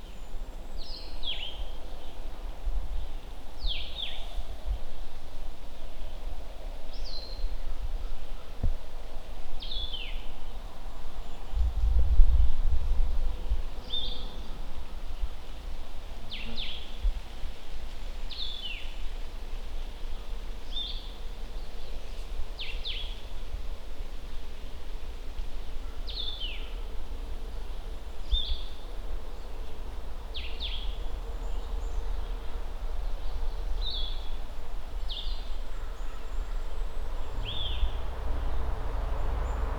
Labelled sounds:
Blue-headed Vireo (Vireo solitarius)
- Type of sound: song